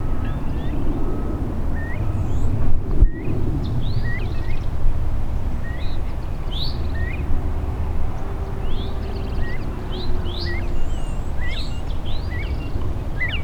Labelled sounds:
Northern Bobwhite (Colinus virginianus)
- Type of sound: call
- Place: Lyonia Preserve (near Deltona), Volusia County, Florida, United States
- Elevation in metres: 20
- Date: 2023-01-23 10:30
- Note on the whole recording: Unmodified recording of unseen bird in an area of scrub oak, palms, palmettos, and white sand paths. Florida Scrub Jays present but not on this recording. Temperature had been in high 50s, and overcast, but sun came out and temperature rose into 60s shortly before this bird called